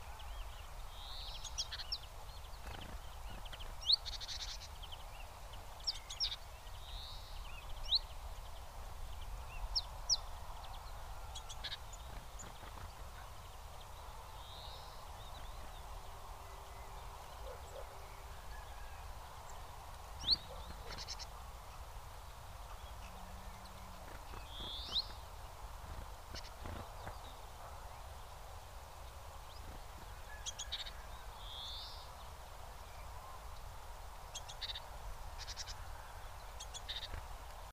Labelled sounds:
Great Tit (Parus major)
- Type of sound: call